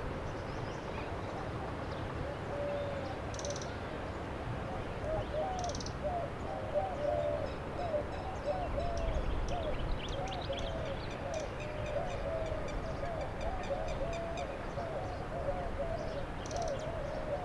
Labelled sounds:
Red-breasted Flycatcher (Ficedula parva)
- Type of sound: call